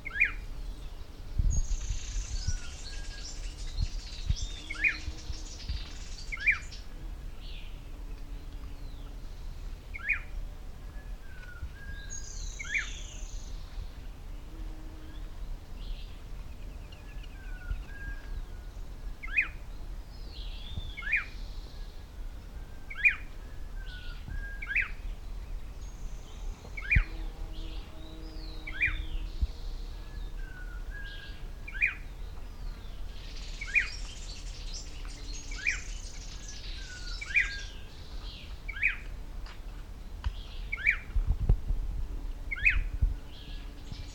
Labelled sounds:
Grey-breasted Wood Wren (Henicorhina leucophrys)